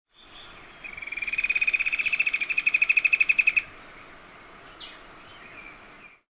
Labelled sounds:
Amazonian Streaked Antwren (Myrmotherula multostriata)
- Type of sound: song
- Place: Cristalino Jungle Lodge, MT, Brazil
- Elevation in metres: 260
- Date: 2011-09-03 07:30